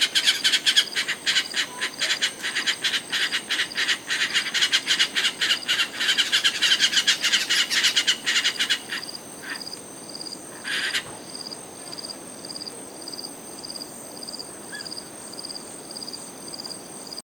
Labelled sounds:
Roviana Rail (Hypotaenidia rovianae)
- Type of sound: song